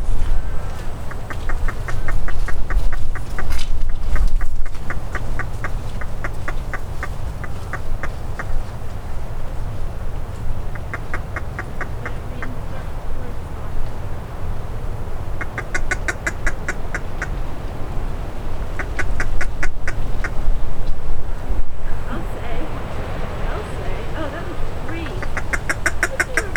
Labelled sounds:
Green Heron (Butorides virescens)
- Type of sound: call